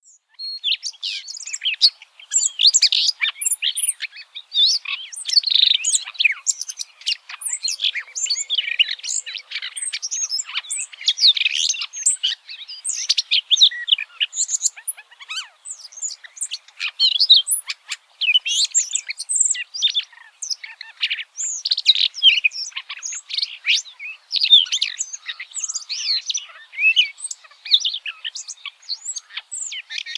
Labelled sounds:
Rufous-tailed Scrub Robin (Cercotrichas galactotes)
- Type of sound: song
- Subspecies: familiaris
- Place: Kyzylkol lake, South Kazakhstan province, Kazakhstan
- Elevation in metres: 340
- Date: 2012-05-01 09:30
- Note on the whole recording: same bird as on recording XC154865